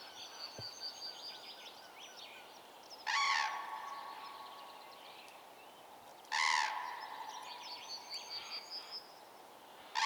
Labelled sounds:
Common Crane (Grus grus)